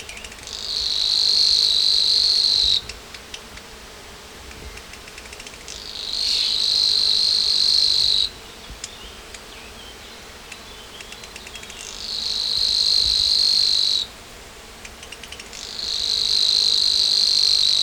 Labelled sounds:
Savi's Warbler (Locustella luscinioides)
- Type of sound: song